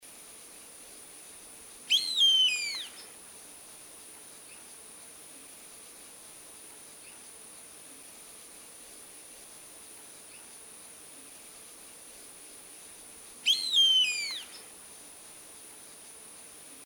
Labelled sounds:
Grey-lined Hawk (Buteo nitidus)
- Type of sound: call
- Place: Finca San Jorge, Morelia/Caquetá, Colombia
- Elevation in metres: 240
- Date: 2021-01-31 11:00